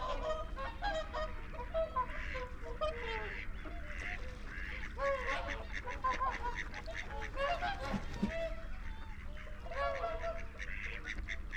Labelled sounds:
Whooper Swan (Cygnus cygnus)